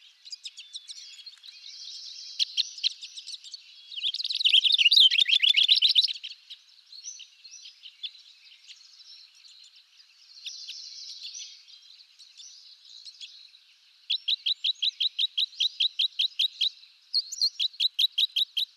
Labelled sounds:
Cassia Crossbill (Loxia sinesciuris)